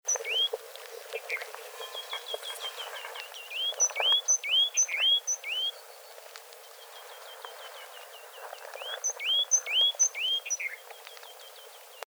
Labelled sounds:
White-naped Tit (Machlolophus nuchalis)
- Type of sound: song
- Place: 47km west of Bhuj, Kutch, Gujarat, India
- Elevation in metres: 180
- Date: 2013-01-29 08:05